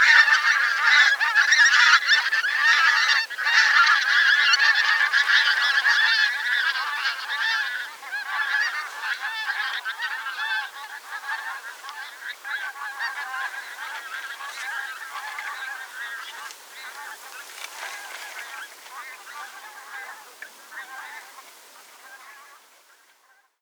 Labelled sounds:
Pink-footed Goose (Anser brachyrhynchus)
- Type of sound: flight call